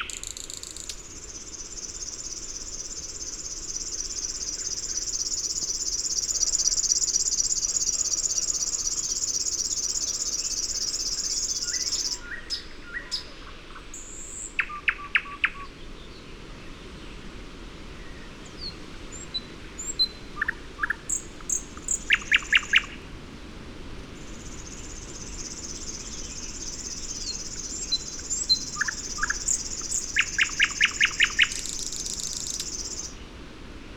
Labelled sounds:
Thrush Nightingale (Luscinia luscinia)
- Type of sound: song